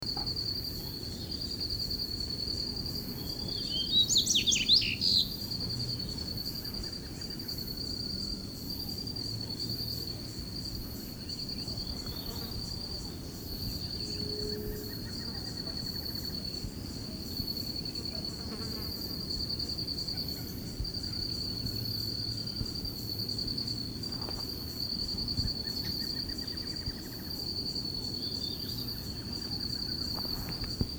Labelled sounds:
Yellow-bellied Seedeater (Sporophila nigricollis)
- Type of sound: song
- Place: Lapa Grande State Park, Montes Claros, Minas Gerais, Brazil
- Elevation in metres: 850
- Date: 2022-02-26 07:00